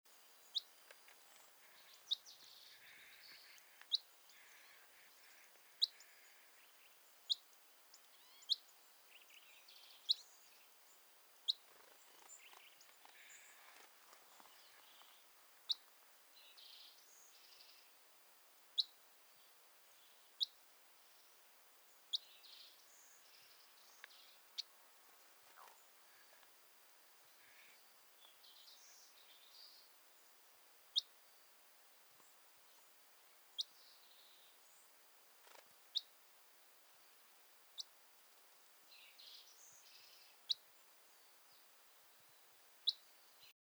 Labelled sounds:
American Dusky Flycatcher (Empidonax oberholseri)
- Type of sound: call
- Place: Round Valley, Chiricahua Mountains, Cochise Co., Arizona, United States
- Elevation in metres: 1300
- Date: 2010-10-18 08:11